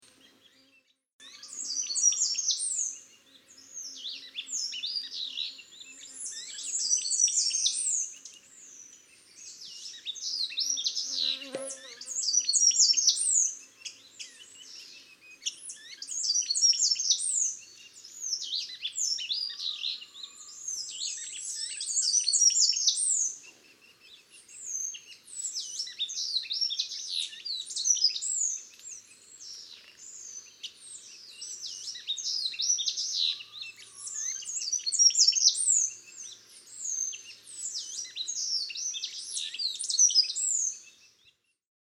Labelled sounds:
Mountain Wren (Troglodytes solstitialis)
- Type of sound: song
- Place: Calilegua NP, Jujuy, Argentina
- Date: 2013-10-20 09:00